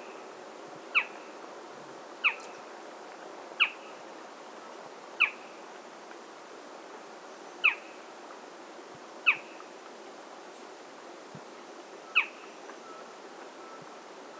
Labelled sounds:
Junin Tapaculo (Scytalopus gettyae)
- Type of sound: song